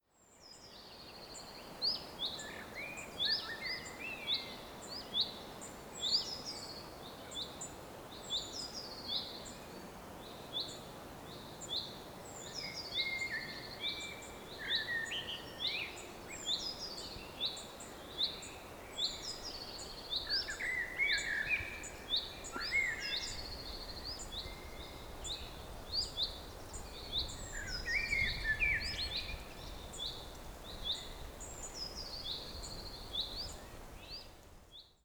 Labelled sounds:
Common Chiffchaff (Phylloscopus collybita)
- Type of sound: call, sweeoo call
- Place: Naturpark Stromberg-Heuchelberg, Baden-Württemberg, Germany
- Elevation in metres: 440
- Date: 2017-04-07 16:09